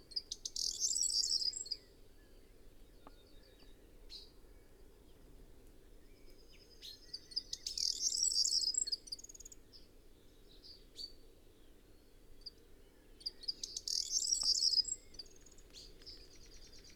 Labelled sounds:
Corn Bunting (Emberiza calandra)
- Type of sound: song